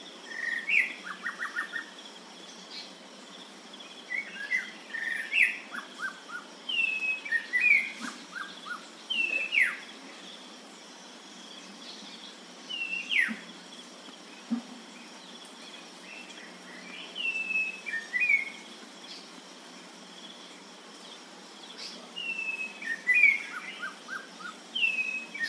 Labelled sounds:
White-browed Robin-Chat (Cossypha heuglini)
- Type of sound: song